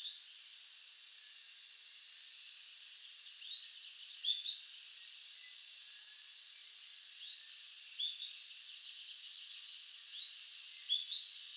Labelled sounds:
Ochre-cheeked Spinetail (Synallaxis scutata)
- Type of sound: dawn song